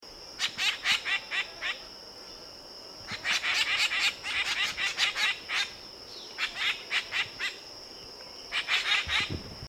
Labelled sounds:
Yellow-throated Leaflove (Atimastillas flavicollis)
- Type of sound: call
- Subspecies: flavigula
- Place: Gwassi Hills (western foothills), Nyanza, Kenya
- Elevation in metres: 1100
- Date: 2016-10-29 09:20